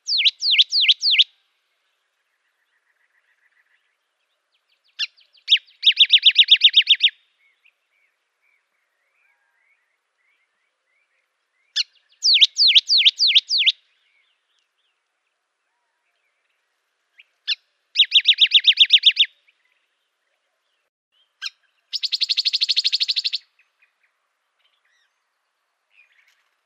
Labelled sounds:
Canyon Towhee (Melozone fusca)